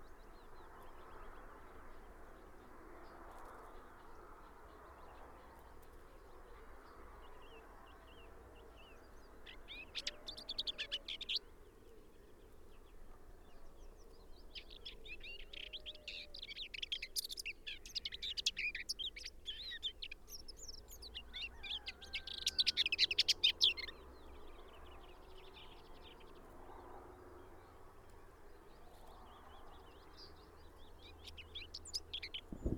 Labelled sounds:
Lesser Whitethroat (Curruca curruca)
- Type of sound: song